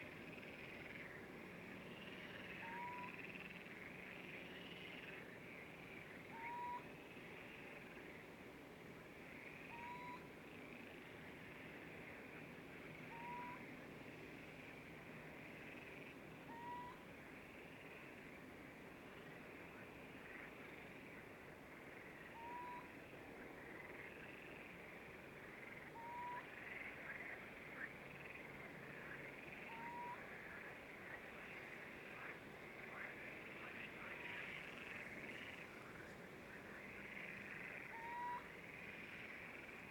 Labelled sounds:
Little Owl (Athene noctua)
- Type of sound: song
- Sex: male
- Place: Bernissart, Hainaut, Wallonie, Belgium
- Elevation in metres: 20
- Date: 2018-06-03 23:15
- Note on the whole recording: Telinga Pro 4+ Zoom H5. Unedited record, not a good record. Recorded quite far because the night before a Scops Owl was noted in this area. It was a mistake probably due to the fact it was a duet M F, at 34 sec we can ear the F , shortest call than M